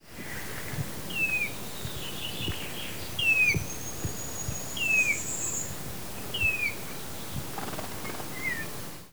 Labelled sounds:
Azores Bullfinch (Pyrrhula murina)
- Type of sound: call
- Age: adult
- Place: Nossa Senhora dos Remédios (near Faial da Terra), Povoação, Azores, Portugal
- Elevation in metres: 550
- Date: 2023-06-02 10:00